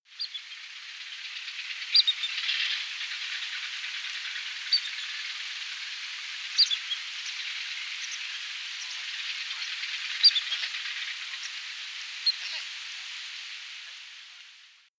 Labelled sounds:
Ibisbill (Ibidorhyncha struthersii)
- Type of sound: call
- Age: adult
- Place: Sangti Valley, Arunachal Pradesh, India
- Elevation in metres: 1500
- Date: 2010-12-12 14:30